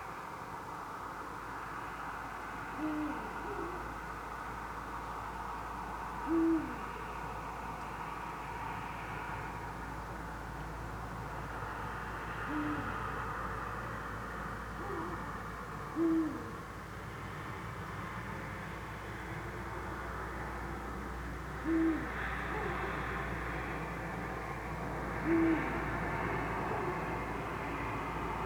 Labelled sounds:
Eurasian Eagle-Owl (Bubo bubo)